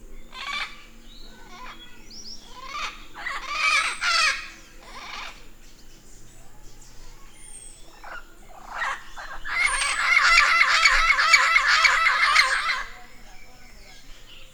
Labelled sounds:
Yellow-crowned Amazon (Amazona ochrocephala)
- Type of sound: song